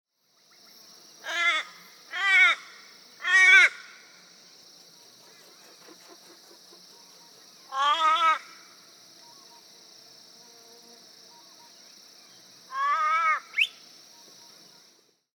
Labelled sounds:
Australian Raven (Corvus coronoides)
- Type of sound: call
- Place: Georgetown, Etheridge Shire, Queensland, Australia
- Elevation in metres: 260
- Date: 2022-02-01 10:30